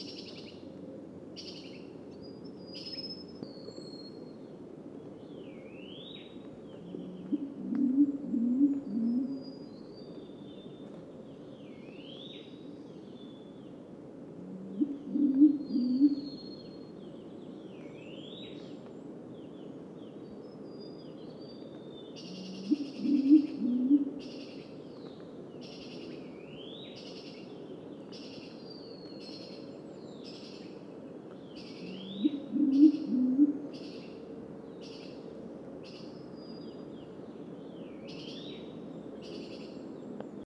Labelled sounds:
Dark-backed Imperial Pigeon (Ducula lacernulata)
- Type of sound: song